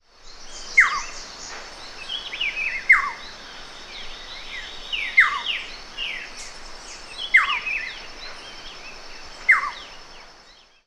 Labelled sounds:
Rosy Thrush-tanager (Rhodinocichla rosea)
- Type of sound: song
- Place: Laguna Tabacal, Colombia
- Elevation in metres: 1200